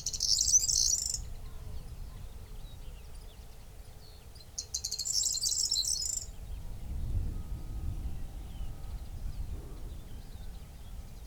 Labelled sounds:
Corn Bunting (Emberiza calandra)
- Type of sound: song